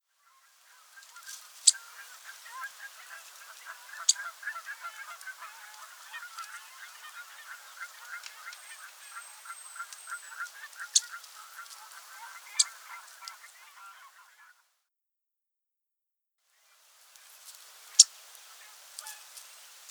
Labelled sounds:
Cetti's Warbler (Cettia cetti)
- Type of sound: call
- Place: Castricum, Castricum, Noord-Holland, Netherlands
- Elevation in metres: 0
- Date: 2019-02-15 10:00